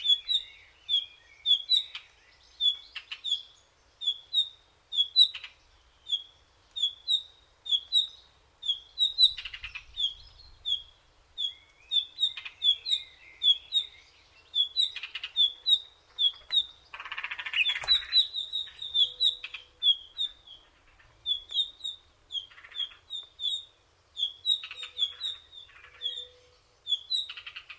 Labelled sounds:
Blue Rock Thrush (Monticola solitarius)
- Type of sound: alarm call